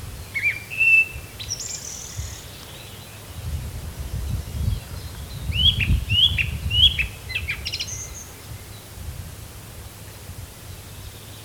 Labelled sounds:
Song Thrush (Turdus philomelos)
- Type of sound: song